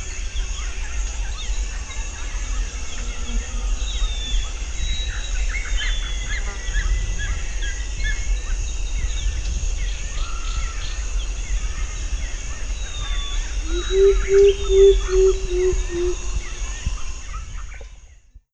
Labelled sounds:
Black-throated Coucal (Centropus leucogaster)
- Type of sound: song